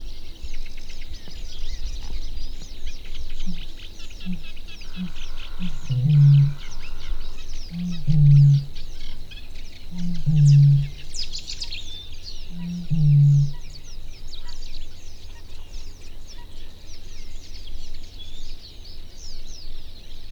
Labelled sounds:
Eurasian Bittern (Botaurus stellaris)
- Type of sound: song
- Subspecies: stellaris
- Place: La Cerlangue, Seine-Maritime, Normandie, France
- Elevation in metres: 0
- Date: 2018-05-09 06:14
- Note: Recording not modified Habitat : reedbed (Phragmites australis) - ponds